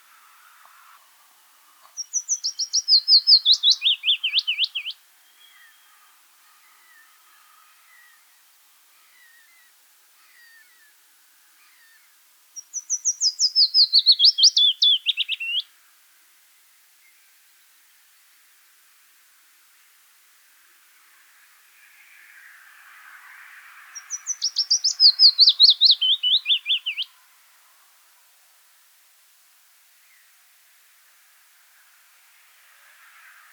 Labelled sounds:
Willow Warbler (Phylloscopus trochilus)
- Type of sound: song